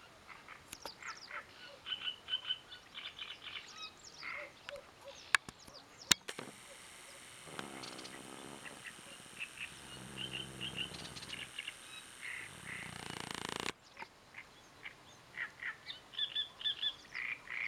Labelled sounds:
Great Reed Warbler (Acrocephalus arundinaceus)
- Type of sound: song